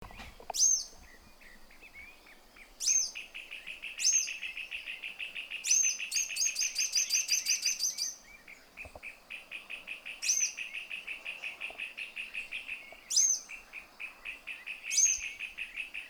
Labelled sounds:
Social Flycatcher (Myiozetetes similis)
- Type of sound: call, song
- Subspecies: pallidiventris
- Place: Eunápolis, Bahia, Brazil
- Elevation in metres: 200
- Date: 2013-08-15 06:30